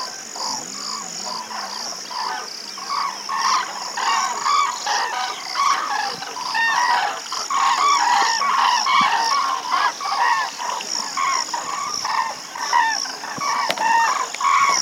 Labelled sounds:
Common Crane (Grus grus)
- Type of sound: call